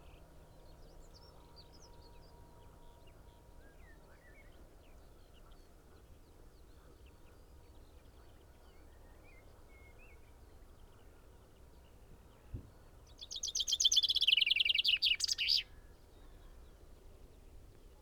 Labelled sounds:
Common Chaffinch (Fringilla coelebs)
- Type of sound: song